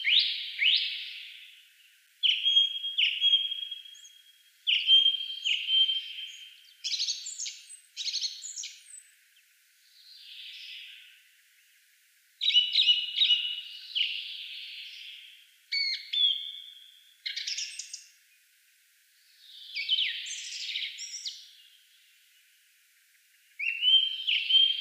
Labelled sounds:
Song Thrush (Turdus philomelos)
- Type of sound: song